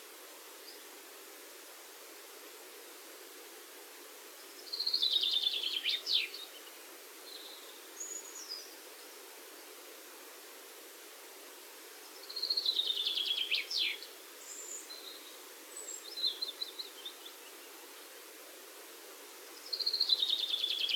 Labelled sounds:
Common Chaffinch (Fringilla coelebs)
- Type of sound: song